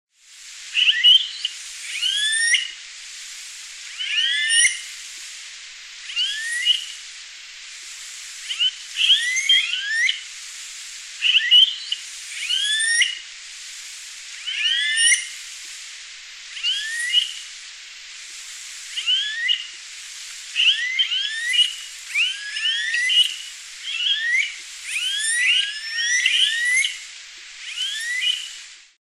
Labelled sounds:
Smooth-billed Ani (Crotophaga ani)
- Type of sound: call
- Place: Rio Grande area, Bolivar, Venezuela
- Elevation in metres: 100
- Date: 1994-02-13
- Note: ID certainty 100%. (Archiv. tape 7 side A track 6 seq. A)